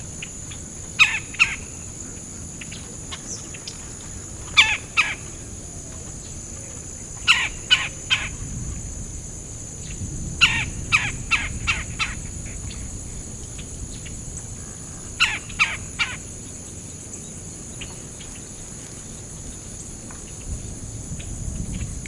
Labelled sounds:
Red-bellied Woodpecker (Melanerpes carolinus)
- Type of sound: call
- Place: Guste Island Road, St. Tammany Parish, Louisiana, United States
- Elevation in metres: 0
- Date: 2016-08-07 08:30